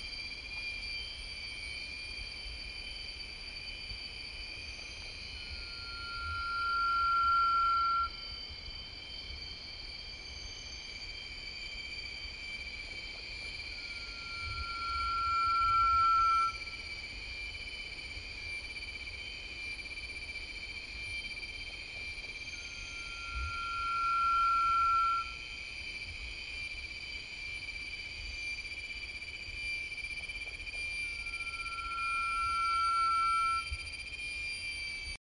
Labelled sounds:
Rail-babbler (Eupetes macrocerus)
- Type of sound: call